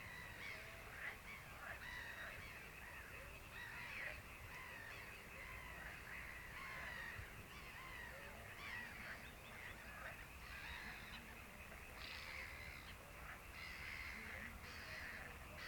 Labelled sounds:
Baillon's Crake (Zapornia pusilla)
- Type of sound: song